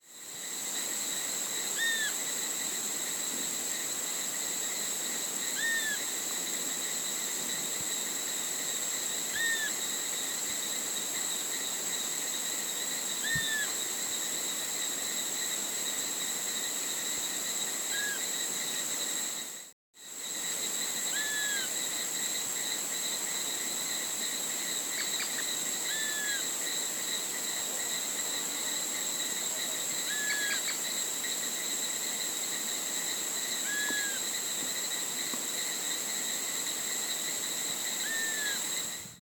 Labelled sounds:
Swainson's Flycatcher (Myiarchus swainsoni)
- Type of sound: call
- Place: Cabo Frio camp -- Biological Dynamics of Forest Fragments Project, Brazil
- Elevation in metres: 130
- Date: 2018-07-14 17:31